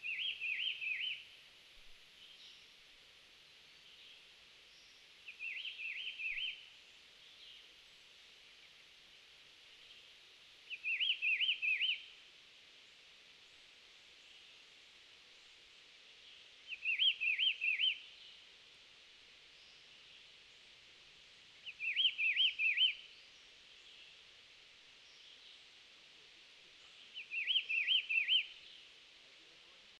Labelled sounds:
Rufous-browed Peppershrike (Cyclarhis gujanensis)
- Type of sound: song